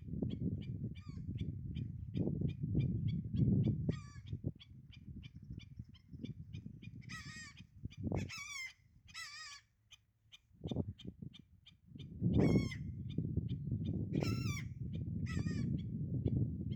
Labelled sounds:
Large-billed Tern (Phaetusa simplex)
- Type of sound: flight call